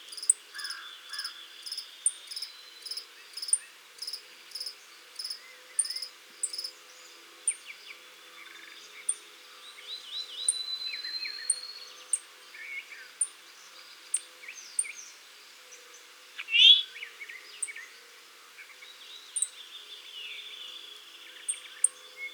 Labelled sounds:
Eastern Towhee (Pipilo erythrophthalmus)
- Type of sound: call
- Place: Afton State Park, Washington County, Minnesota, United States
- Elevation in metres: 240
- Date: 2016-06-05 6:48
- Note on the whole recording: High-pitched tink calls and occasional zhree calls from a pair of towhees in woodland along a trail at the edge of the prairie. The male appeared to have a caterpillar in its mouth while calling, so presumably there was a nest nearby. Clear and cool morning